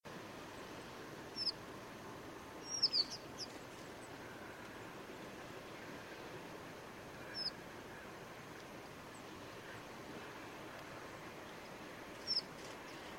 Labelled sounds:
Horned Lark (Eremophila alpestris)
- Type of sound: call
- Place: Landsort, Sweden
- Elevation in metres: 10
- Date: 2012-10-22
- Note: Two birds resting on migration, feeding on the ground calling